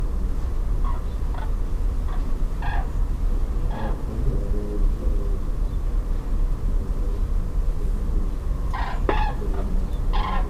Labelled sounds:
Common Crane (Grus grus)
- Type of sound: flight call, nocturnal flight call
- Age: adult, juvenile
- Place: Neu Wulmstorf (Harburg, Niedersachsen), Germany
- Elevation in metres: 10
- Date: 2023-10-26 18:54
- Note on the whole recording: not edited